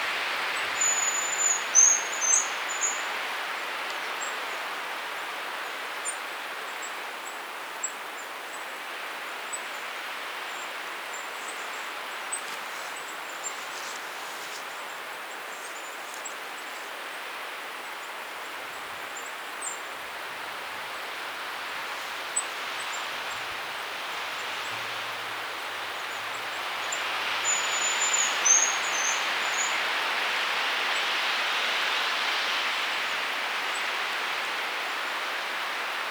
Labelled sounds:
Hazel Grouse (Tetrastes bonasia)
- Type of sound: song
- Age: adult
- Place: Forest on west side of Lake Onneto, Nemuro, Hokkaido, Japan
- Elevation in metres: 30
- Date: 2023-12-17 09:30
- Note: Bird seen flying up and across forest trail before calling from a hidden perch